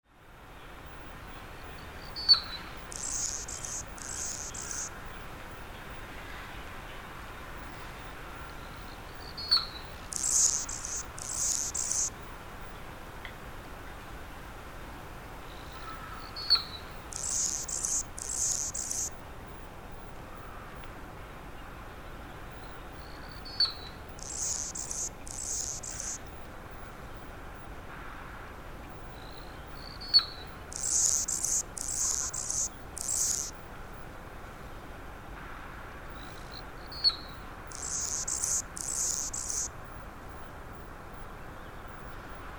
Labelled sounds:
Anna's Hummingbird (Calypte anna)
- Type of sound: song
- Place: Brier, WA, United States
- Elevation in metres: 88
- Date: 2010-01-07 12:20
- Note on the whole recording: Male bird performs a J-shaped dive with a depth of about 50ft where at the bottom of the maneuver he spreads his tapered outer tail feathers to produce the mechanical 'chirp' that precedes the normal song. Intervals shortened